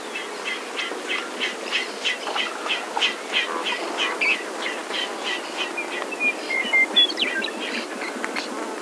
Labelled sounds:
American White Pelican (Pelecanus erythrorhynchos)
- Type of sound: Wing Noise
- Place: Flagstaff Lake, Lake County, Oregon, United States
- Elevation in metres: 1400
- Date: 2019-06-01 14:00
- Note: One bird flying over from a flock of 40 birds on a shallow seasonal lake. All these birds were tightly packed together and feeding in unison, it was interesting to watch